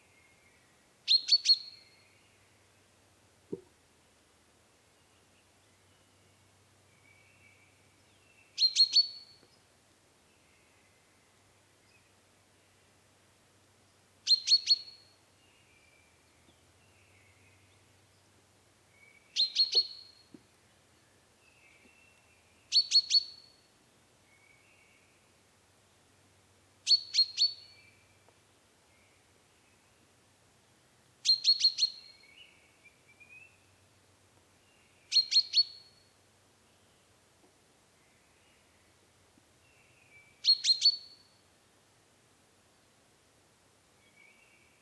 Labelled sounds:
Common Chaffinch (Fringilla coelebs)